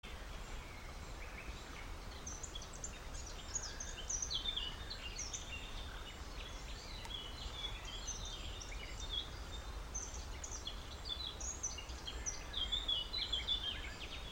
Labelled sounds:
Eurasian Blackcap (Sylvia atricapilla)
- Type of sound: song
- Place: Benevento, Provincia di Benevento, Campania, Italy
- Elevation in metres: 110
- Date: 2016-06-01 09:30
- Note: There are two species singing in a narrow planted pine forest along the river